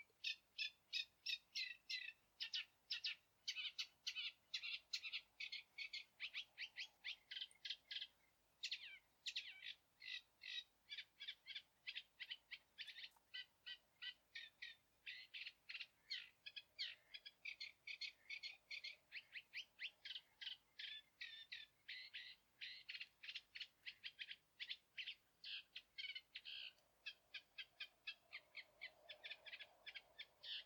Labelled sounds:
Eurasian Reed Warbler (Acrocephalus scirpaceus)
- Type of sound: song